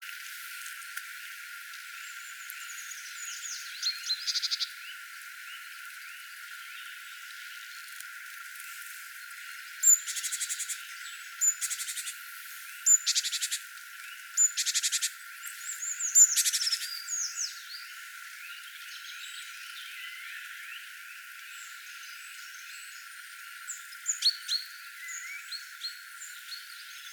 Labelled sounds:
Eurasian Treecreeper (Certhia familiaris)
- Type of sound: song
- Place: Cheboksary, gorod Cheboksary, Республика Чувашская - Чувашия, Russian Federation
- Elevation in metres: 190
- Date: 2014-03-25 08:30